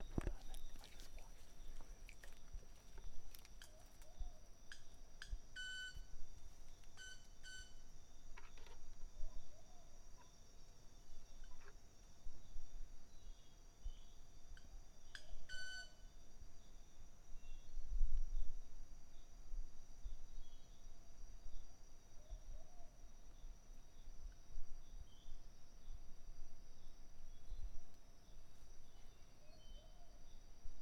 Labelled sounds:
Club-winged Manakin (Machaeropterus deliciosus)
- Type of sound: song
- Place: reserva las Tangaras, Colombia
- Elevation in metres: 1300
- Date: 2017-04-03 11:00